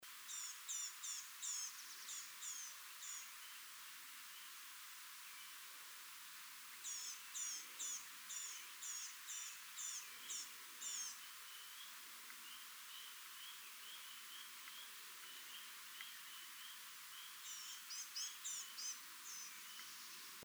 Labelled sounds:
Blue-grey Gnatcatcher (Polioptila caerulea)
- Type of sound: call
- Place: Cranberry Lake Park, Oakland County, Michigan, United States
- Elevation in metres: 300
- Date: 2016-05-03 11:00